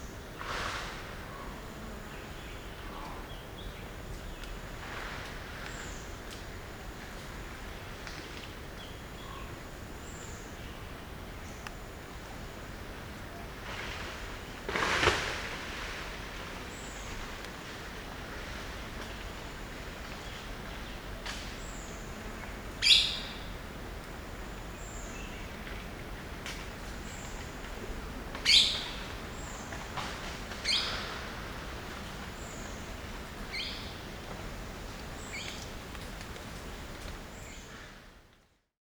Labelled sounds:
Plum-headed Parakeet (Psittacula cyanocephala)
- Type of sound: call